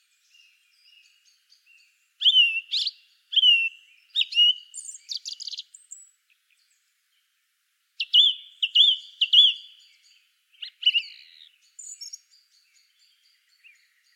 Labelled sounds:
Song Thrush (Turdus philomelos)
- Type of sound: song